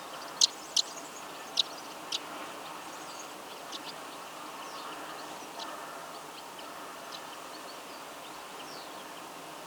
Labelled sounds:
Eurasian Crag Martin (Ptyonoprogne rupestris)
- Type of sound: flight call
- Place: Port-Vendres, Pyrénées-Orientales, Occitanie, France
- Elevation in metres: 50
- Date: 2018-05-20 06:30